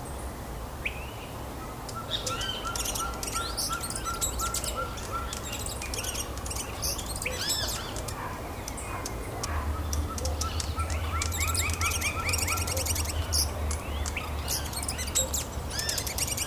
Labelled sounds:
Cinnamon Hummingbird (Amazilia rutila)
- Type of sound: perro ladrando, río
- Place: Parque Ecológico La Campana, Villa de Álvarez, Villa de Álvarez Municipality, Colima, Mexico
- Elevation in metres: 550
- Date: 2022-05-09 09:30